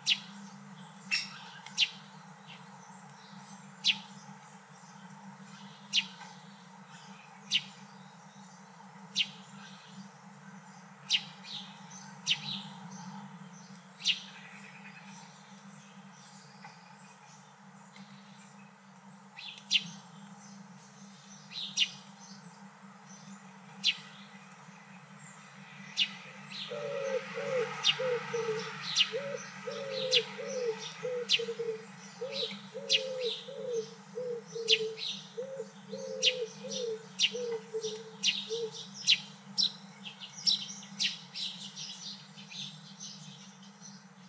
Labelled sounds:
Eurasian Tree Sparrow (Passer montanus)